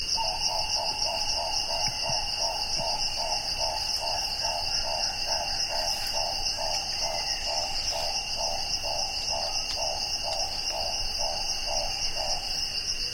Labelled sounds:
Yellow-billed Turaco (Tauraco macrorhynchus)
- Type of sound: call, song
- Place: Abrafo Forest, Ghana
- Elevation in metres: 170
- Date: 2016-11-12 08:00